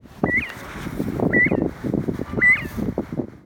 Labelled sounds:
Northern Bobwhite (Colinus virginianus)
- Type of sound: alarm call
- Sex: male
- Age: adult
- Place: Quivera NWR - Kid's Fishing Pond, Stafford Cty, Kansas, United States
- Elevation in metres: 550
- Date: 2020-11-08 8:37
- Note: Flushed a large group of birds and they scrambled away with a male calling, grassy field